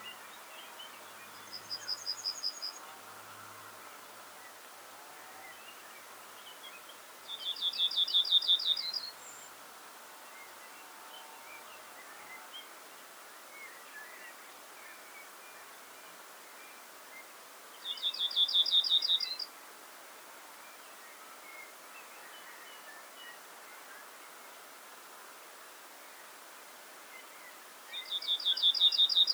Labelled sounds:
Yellowhammer (Emberiza citrinella)
- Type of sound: song